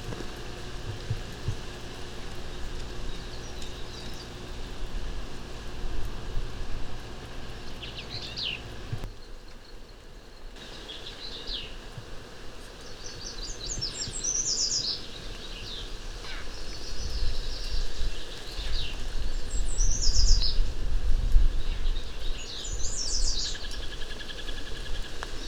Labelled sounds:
Bell's Vireo (Vireo bellii)
- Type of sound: song